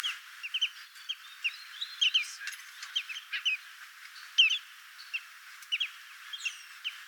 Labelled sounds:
Lesser Yellowlegs (Tringa flavipes)
- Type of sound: call
- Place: La Ensenada Lodge, Puntarenas, Costa Rica
- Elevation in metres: 20
- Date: 2022-04-23 16:00